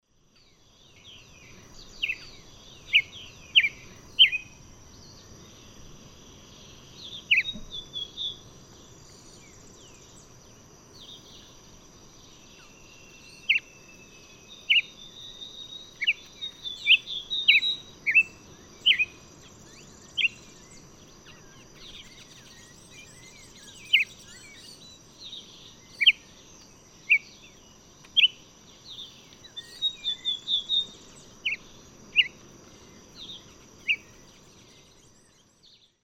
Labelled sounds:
Tooth-billed Tanager (Piranga lutea)
- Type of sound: song
- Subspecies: lutea
- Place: Guayas: La Rinconada, Ecuador
- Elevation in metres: 170